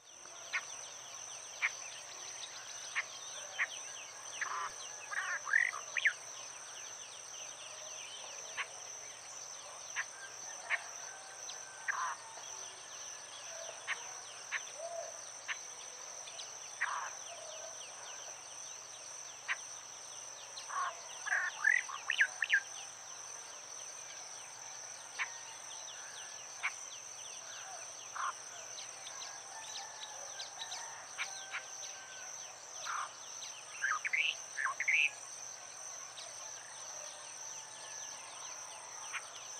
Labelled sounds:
Greater Swamp Warbler (Acrocephalus rufescens)
- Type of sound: song
- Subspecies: rufescens
- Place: Obala, Centre, Cameroon
- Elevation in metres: 550
- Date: 2014-12-13 07:00
- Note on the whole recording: Probably same bird as XC206379